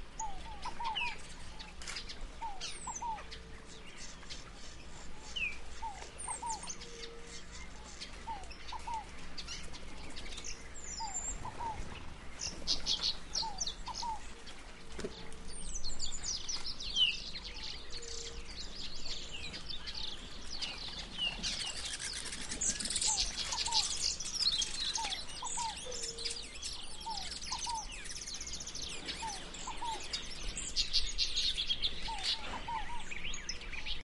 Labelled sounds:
Scaled Dove (Columbina squammata)
- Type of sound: song